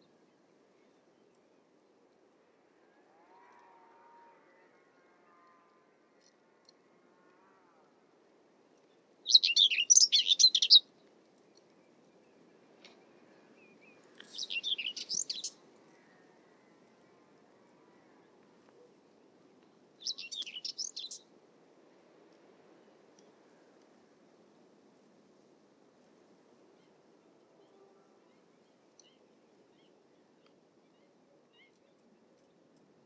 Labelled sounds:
Common Whitethroat (Curruca communis)
- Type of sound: song